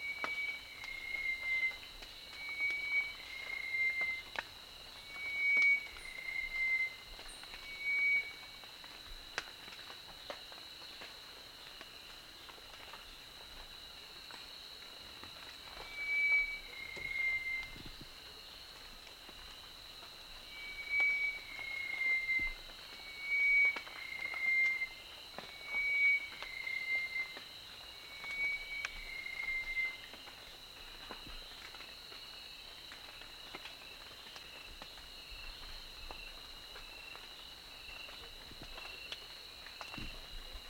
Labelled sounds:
Chestnut-breasted Wren (Cyphorhinus thoracicus)
- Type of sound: Dueto